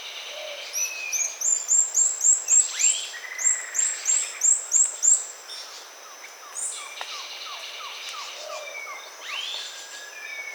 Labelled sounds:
Spectacled Bristle Tyrant (Pogonotriccus orbitalis)
- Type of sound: call, song
- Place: Reserva Natural La Isla Escondida, Orito, Putumayo, Colombia
- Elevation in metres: 850
- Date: 2020-12-15 07:30